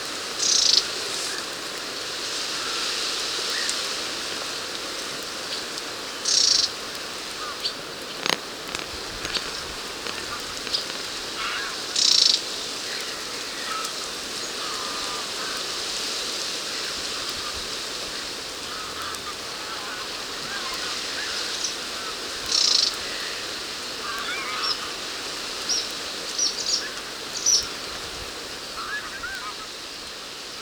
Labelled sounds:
Moltoni's Warbler (Curruca subalpina)
- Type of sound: call
- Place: Ottenby, Sweden
- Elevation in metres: 0
- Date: 2018-05-26 07:00
- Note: Trapped and ringed calling shortly after release